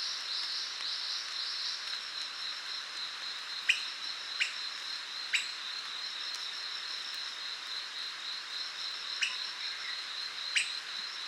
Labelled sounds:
Okinawa Woodpecker (Dendrocopos noguchii)
- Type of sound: call